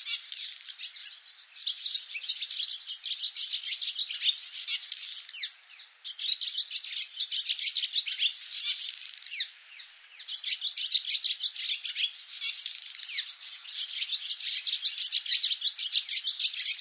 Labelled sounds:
Barn Swallow (Hirundo rustica)
- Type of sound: song